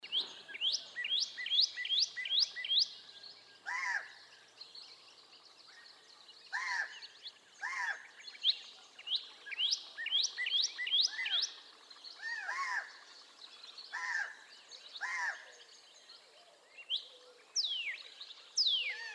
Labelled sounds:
Northern Cardinal (Cardinalis cardinalis)
- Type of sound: song
- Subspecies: affinis
- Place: Arroyo Mentidero y Rio Cuchujaqui, Sonora, Mexico
- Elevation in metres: 200
- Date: 2018-07-24 05:30
- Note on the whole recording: song at dawn